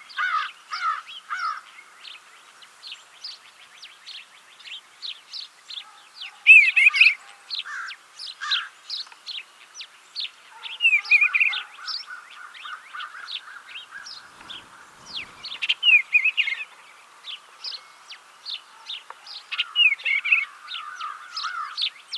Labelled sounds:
Eastern Bluebird (Sialia sialis)